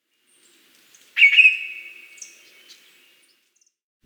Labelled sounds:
Grey Shrikethrush (Colluricincla harmonica)
- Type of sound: call
- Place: Royal National Park, New South Wales, Australia
- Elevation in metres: 100
- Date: 2013-06-13 07:30
- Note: short call